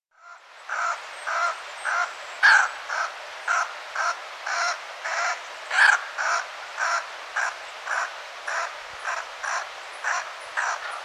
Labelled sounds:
Blue-banded Toucanet (Aulacorhynchus coeruleicinctis)
- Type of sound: song
- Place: Villa Rica-Oxapampa road, Pasco, Peru
- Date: 2008-08-03 08:15
- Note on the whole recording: ID certainty 100%. (Archiv. tape 536 side A track 122 seq. A)